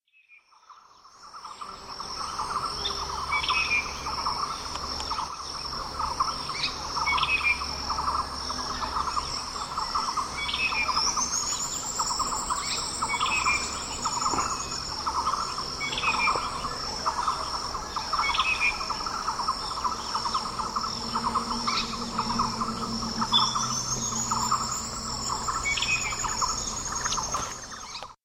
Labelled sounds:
Indochinese Barbet (Psilopogon annamensis)
- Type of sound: song
- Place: Ta Nung Valley, Da Lat, Vietnam
- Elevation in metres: 1200
- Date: 2009-04-13 09:30